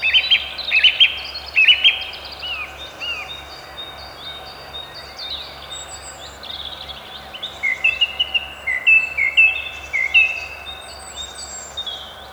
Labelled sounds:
Song Thrush (Turdus philomelos)
- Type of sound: song